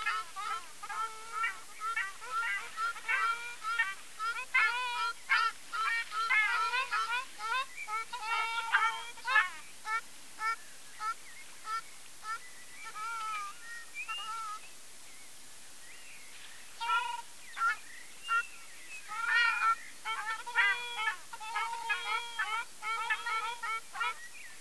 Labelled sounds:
Ruddy Shelduck (Tadorna ferruginea)